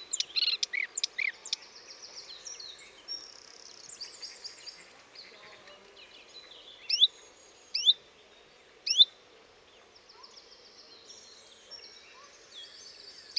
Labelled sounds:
Marsh Warbler (Acrocephalus palustris)
- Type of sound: song